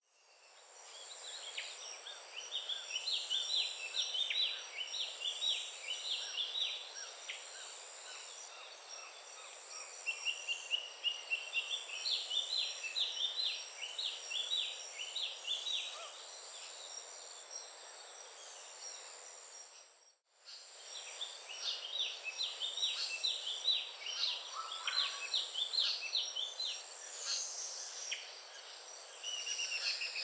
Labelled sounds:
Fairy Gerygone (Gerygone palpebrosa)
- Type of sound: song
- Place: Iron Range NP, Queensland, Australia
- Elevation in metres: 40
- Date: 2013-07-23 06:30
- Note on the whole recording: Recording at dawn in Iron Range NP. A lot of species in the background (some in the front), for instance: Yellow-spotted Honeyeater (song) at 0:06; White-eared Monarch (buzzing call) from 0:20; Little Shrikethrush at 0:24; Dusky Myzomela (call) at 0:29 (can be heard more often); Lovely Fairywren (song, faint recording) at 0:27; Graceful Honeyeater ('plik' song) at 0:39. There's an unknown bird calling at 0:10 and 0:59, possibly also Graceful Honeyeater. A possible Yellow-breasted Boatbill (short shong) at 0:44, although Lovely Fairywren might also be possible. Recording was modified slightly: amplifying, some noise removal, high pass filtering (< 1000 Hz), some low pass filtering (> 5500 Hz to muffle insects a bit); interval shortened at 0:19